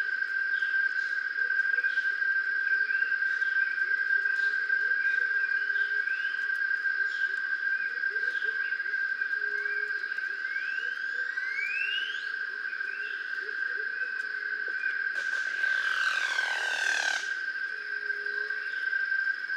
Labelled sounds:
Highland Guan (Penelopina nigra)